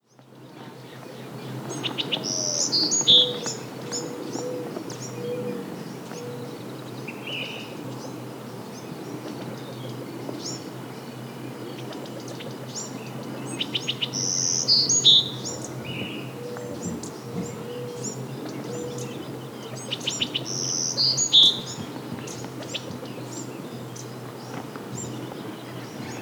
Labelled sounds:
Bewick's Wren (Thryomanes bewickii)
- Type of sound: call, song
- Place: California (near Santa Margarita), San Luis Obispo County, California, United States
- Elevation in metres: 440
- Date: 2017-06-18 8:01
- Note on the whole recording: (ME 62 Sennheiser, 24’ Roché Parabola, PMD 661 Marantz)